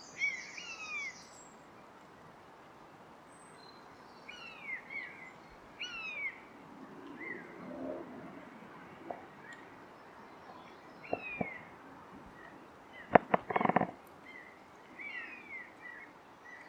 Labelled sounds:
Common Buzzard (Buteo buteo)